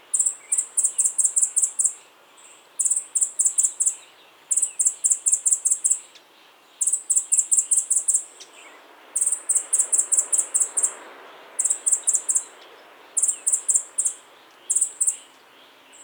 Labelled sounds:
Red Fody (Foudia madagascariensis)
- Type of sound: song